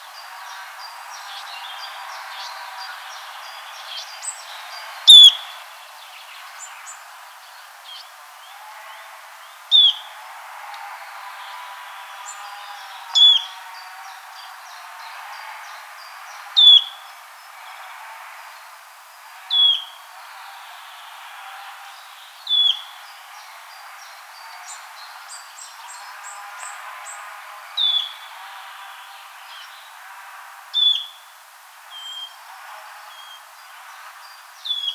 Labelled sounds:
Wood Warbler (Phylloscopus sibilatrix)